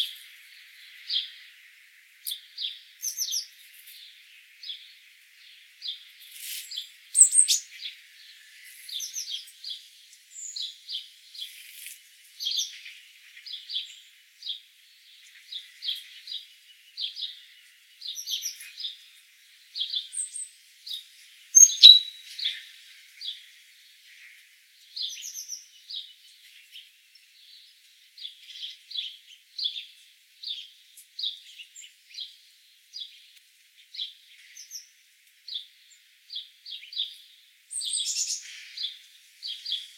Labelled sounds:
Eurasian Blue Tit (Cyanistes caeruleus)
- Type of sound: call